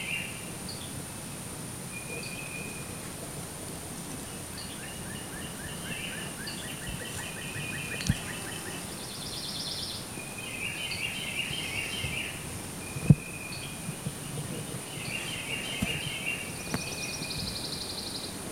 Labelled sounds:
Pine Warbler (Setophaga pinus)
- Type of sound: song